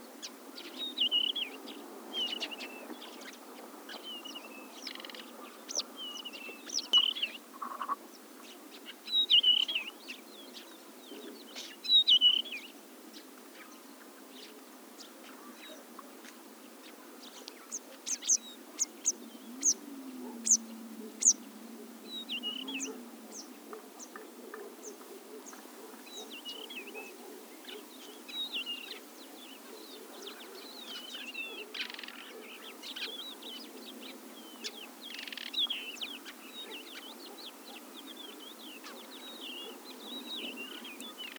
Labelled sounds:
Desert Wheatear (Oenanthe deserti)
- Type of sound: song